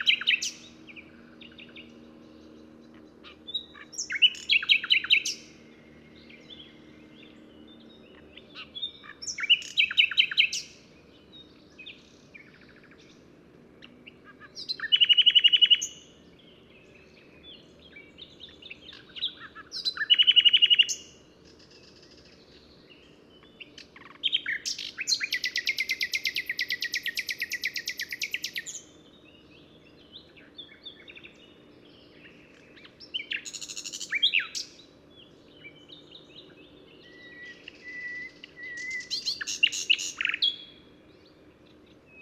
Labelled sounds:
Common Nightingale (Luscinia megarhynchos)
- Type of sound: song